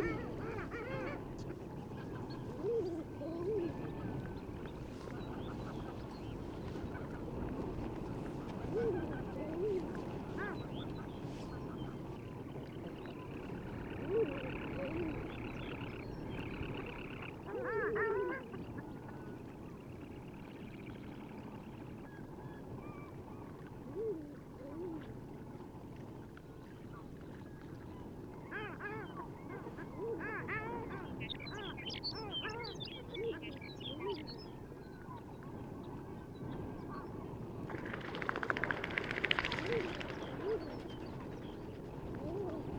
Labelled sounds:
King Eider (Somateria spectabilis)
- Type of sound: song